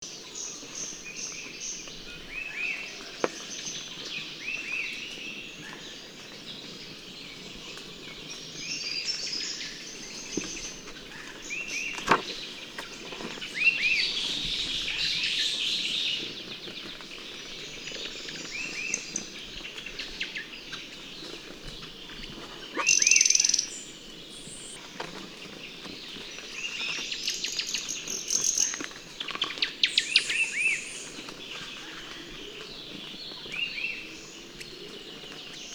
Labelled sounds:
Red-tailed Vanga (Calicalicus madagascariensis)
- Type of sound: song
- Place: Moramanga, Toamasina, Madagascar
- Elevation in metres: 950
- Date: 2010-11-18 07:00